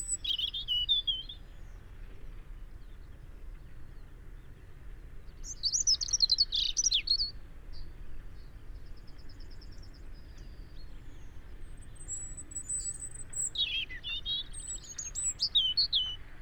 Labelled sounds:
European Robin (Erithacus rubecula)
- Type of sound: song